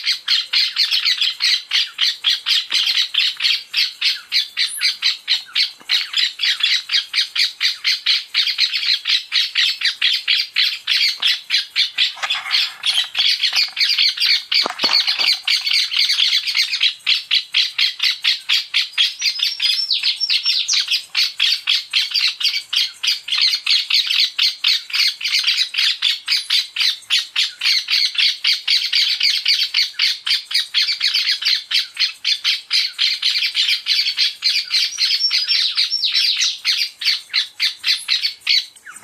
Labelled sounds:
Rufous Hornero (Furnarius rufus)
- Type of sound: alarm call